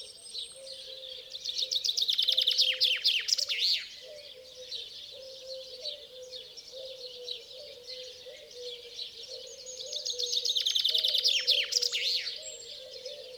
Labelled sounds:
Common Chaffinch (Fringilla coelebs)
- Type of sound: song